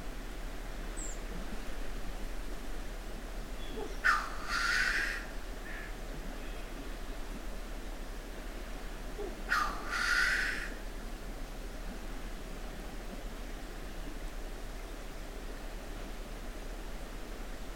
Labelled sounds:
Black Grouse (Lyrurus tetrix)